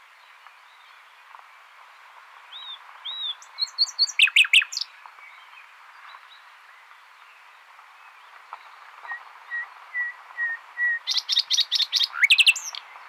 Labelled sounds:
Common Nightingale (Luscinia megarhynchos)
- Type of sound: song